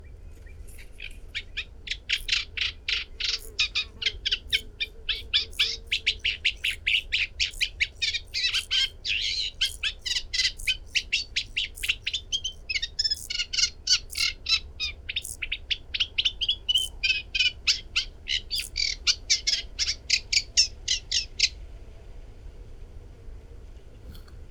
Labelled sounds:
Eurasian Reed Warbler (Acrocephalus scirpaceus)
- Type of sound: song
- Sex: male
- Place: Hyères, Var, Provence-Alpes-Côte d'Azur, France
- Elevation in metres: 0
- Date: 2020-05-20 16:54